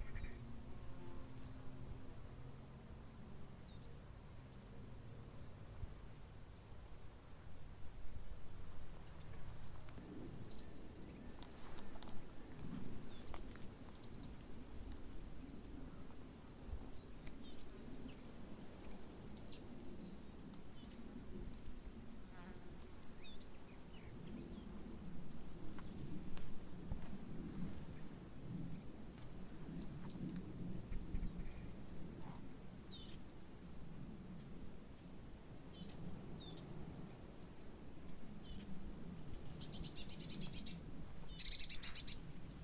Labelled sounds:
Eurasian Blue Tit (Cyanistes caeruleus)
- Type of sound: call